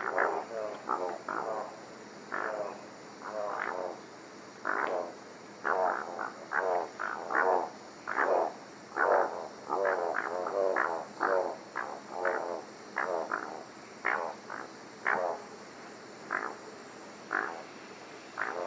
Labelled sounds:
Gould's Toucanet (Selenidera gouldii)
- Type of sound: calls